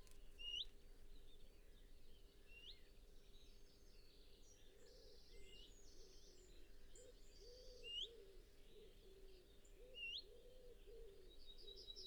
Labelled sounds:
Willow Warbler (Phylloscopus trochilus)